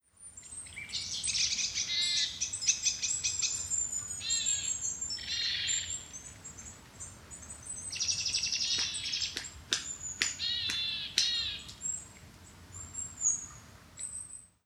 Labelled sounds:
Willow Tit (Poecile montanus)
- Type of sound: call
- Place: Bådahällan, Umeå Municipality, Västerbotten County, Sweden
- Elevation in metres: 0
- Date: 2023-01-31 08:00